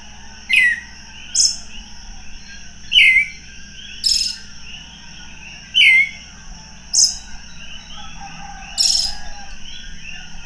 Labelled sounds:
Red-legged Thrush (Turdus plumbeus)
- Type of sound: song